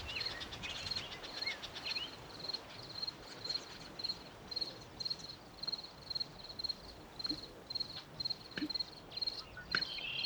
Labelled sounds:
American Bittern (Botaurus lentiginosus)
- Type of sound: song